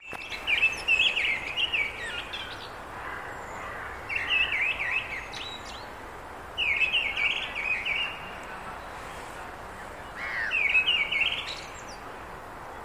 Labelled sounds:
Mistle Thrush (Turdus viscivorus)